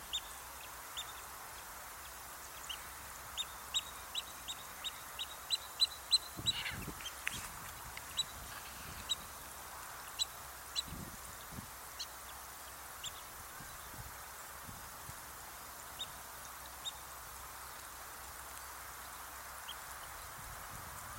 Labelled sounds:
Black-winged Stilt (Himantopus himantopus)
- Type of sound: call
- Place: Paul de Lagos, Lagos, Faro, Portugal
- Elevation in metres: 30
- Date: 2022-08-18 11:14